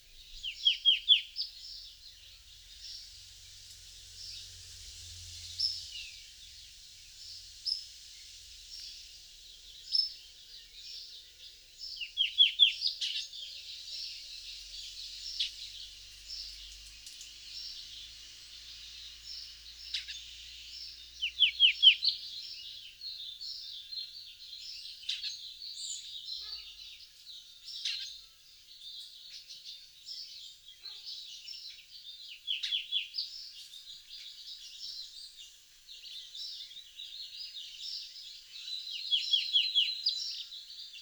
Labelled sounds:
Golden Vireo (Vireo hypochryseus)
- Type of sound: song
- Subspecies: hypochryseus
- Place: Oaxaca, San Augustin Etla, terreno de Golf, Mexico
- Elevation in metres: 1700
- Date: 2020-04-12 07:30